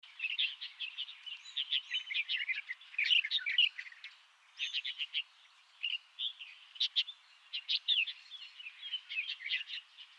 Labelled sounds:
Red-whiskered Bulbul (Pycnonotus jocosus)
- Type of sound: call
- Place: Shanghai Zoo, Shanghai Shi, China
- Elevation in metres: 10
- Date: 2021-12-18 07:00